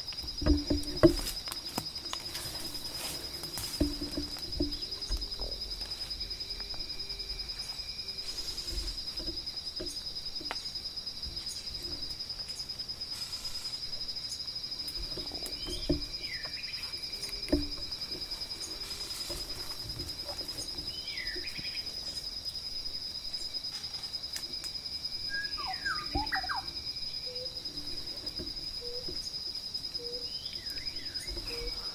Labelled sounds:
Black-bellied Wren (Pheugopedius fasciatoventris)